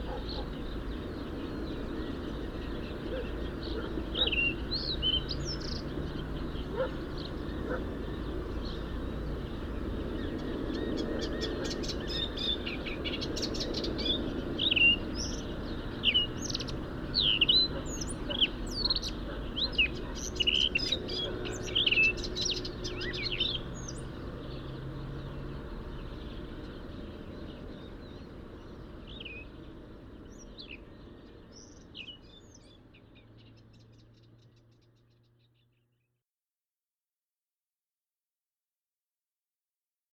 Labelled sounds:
Rufous-tailed Scrub Robin (Cercotrichas galactotes)
- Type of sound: song